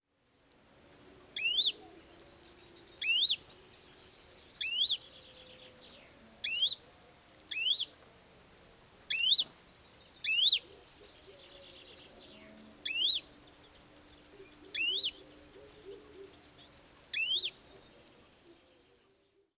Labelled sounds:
Western Bonelli's Warbler (Phylloscopus bonelli)
- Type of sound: call
- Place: Tierra de Alba (near Olmillos de Castro), Zamora, Castile and León, Spain
- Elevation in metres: 750
- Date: 2023-04-05 8:00